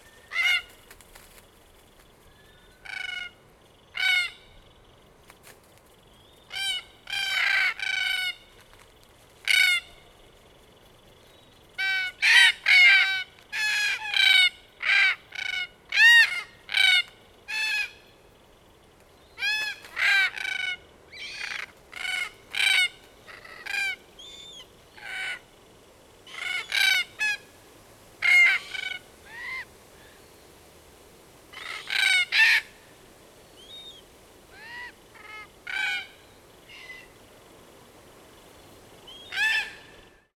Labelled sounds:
Red-tailed Black Cockatoo (Calyptorhynchus banksii)
- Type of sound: call